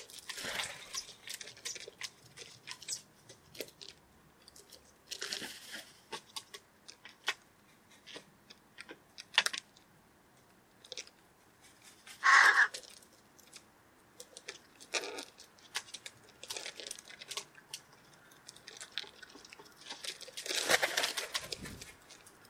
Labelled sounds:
Hooded Crow (Corvus cornix)
- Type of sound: subsong